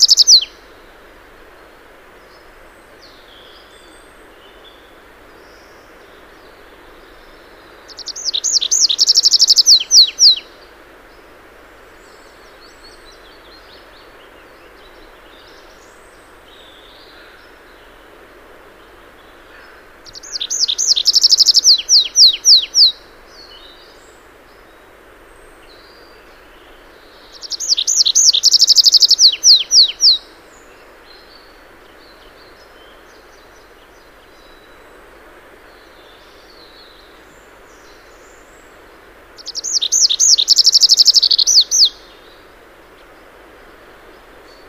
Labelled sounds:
Tree Pipit (Anthus trivialis)
- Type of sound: song